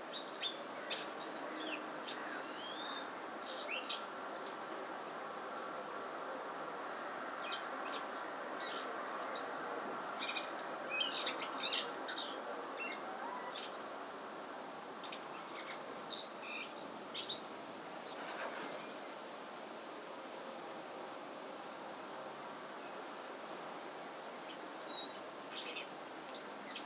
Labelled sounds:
Common Redstart (Phoenicurus phoenicurus)
- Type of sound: song